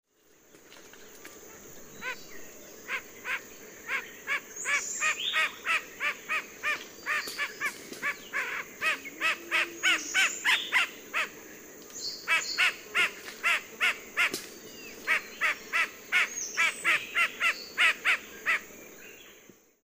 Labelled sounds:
Mao (Gymnomyza samoensis)
- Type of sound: alarm call
- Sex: female
- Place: Upolu, Lake Lanoto'o, Western Samoa
- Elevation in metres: 650
- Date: 2012-07-06 08:03
- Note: Same Individual as XC 110430. Female bird reacting on team of scientists entering breeding territory